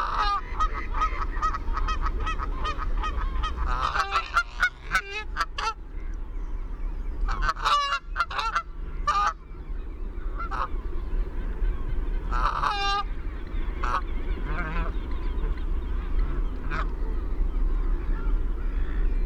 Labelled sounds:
Canada Goose (Branta canadensis)
- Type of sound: call